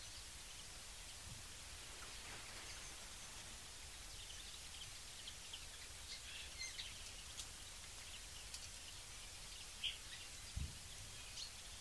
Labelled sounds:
Common Linnet (Linaria cannabina)